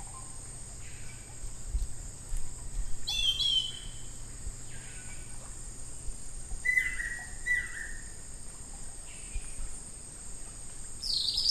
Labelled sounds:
Lawrence's Thrush (Turdus lawrencii)
- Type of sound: song